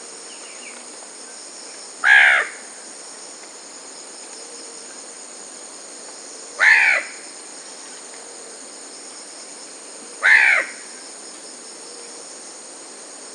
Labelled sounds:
Small Crow (Corvus samarensis)
- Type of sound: call